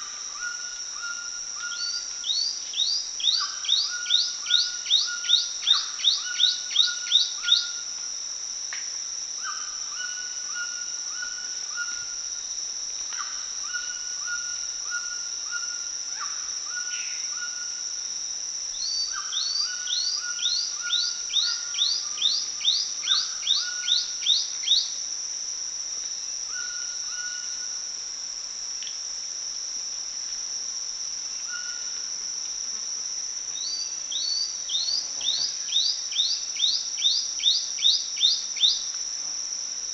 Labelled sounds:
Plain-throated Antwren (Isleria hauxwelli)
- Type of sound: song